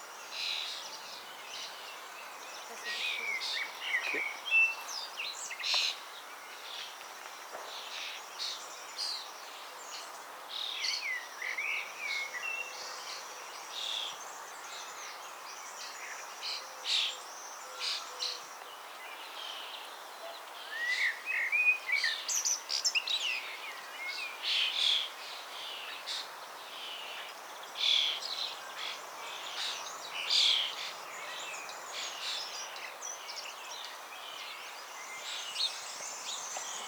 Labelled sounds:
Spotless Starling (Sturnus unicolor)
- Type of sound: call